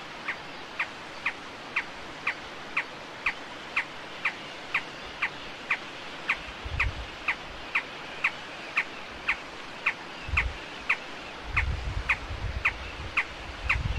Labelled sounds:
Rufous-vented Tapaculo (Scytalopus femoralis)
- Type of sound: song